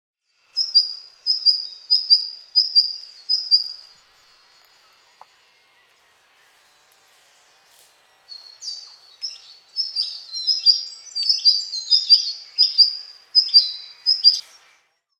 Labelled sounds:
White-throated Honeyeater (Melithreptus albogularis)
- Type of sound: song
- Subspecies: inopinatus
- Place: Yuraygir National Park, New South Wales, Australia
- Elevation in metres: 10
- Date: 2015-10-17 08:30